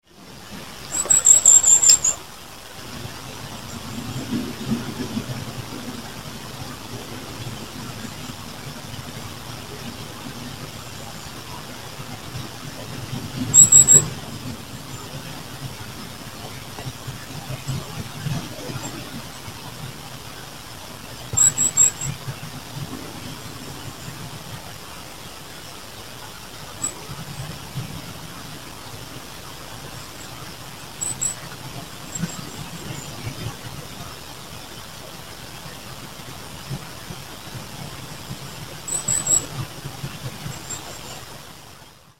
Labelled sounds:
Goldcrest (Regulus regulus)
- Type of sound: call
- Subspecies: regulus
- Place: Dabravata, Strelcha, Pazardzhik Province, Bulgaria
- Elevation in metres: 480
- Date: 2015-10-14 16:06